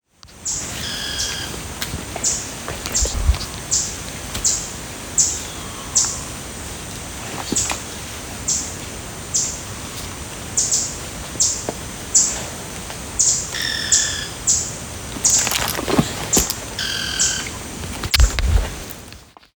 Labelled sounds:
Northern Bentbill (Oncostoma cinereigulare)
- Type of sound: song
- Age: adult
- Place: La Esmeralda, Santa María Chimalapa, Oaxaca, Mexico
- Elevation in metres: 100
- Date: 2022-11-25 10:01
- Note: Medium pitched wall of sound for song